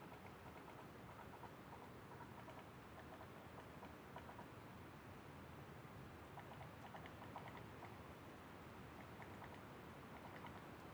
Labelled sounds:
Lesser Spotted Woodpecker (Dryobates minor)
- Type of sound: foraging sound